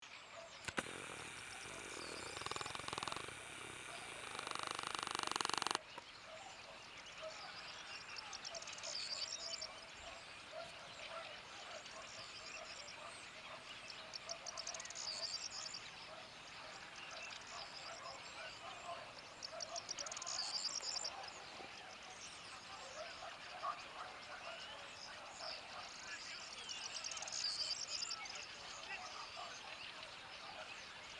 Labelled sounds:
Corn Bunting (Emberiza calandra)
- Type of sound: flight call, song
- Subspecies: calandra
- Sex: male
- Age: adult
- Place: Toky, Pidvolochys'kyi district, Ternopil's'ka oblast, Ukraine
- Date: 2021-03-29 19:21